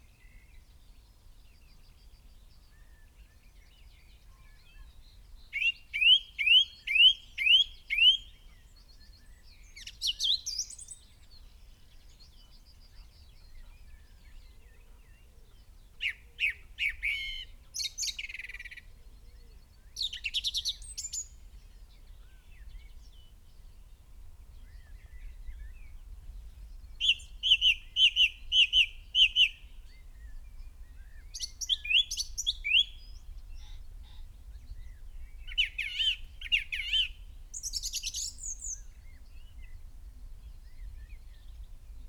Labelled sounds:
Song Thrush (Turdus philomelos)
- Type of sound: song